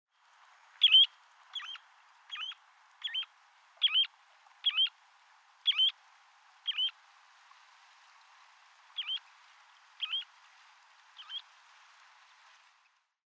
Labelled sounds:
Semipalmated Plover (Charadrius semipalmatus)
- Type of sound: flight call
- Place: Biolab Road, Canaveral National Seashore, Brevard County, Florida, United States
- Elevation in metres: 0
- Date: 2013-09-15 07:52